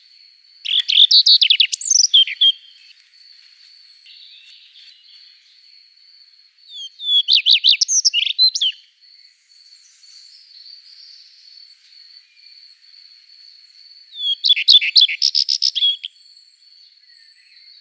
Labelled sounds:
Common Redstart (Phoenicurus phoenicurus)
- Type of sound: song
- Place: Gerfalco, Grosseto, Tuscany, Italy
- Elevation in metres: 750
- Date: 2013-06-02 17:00